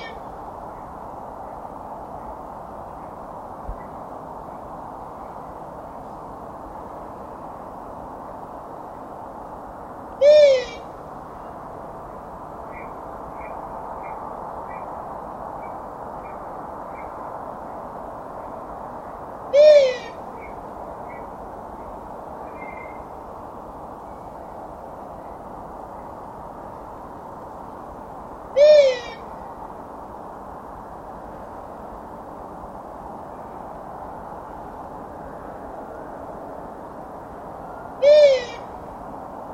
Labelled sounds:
Long-eared Owl (Asio otus)
- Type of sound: song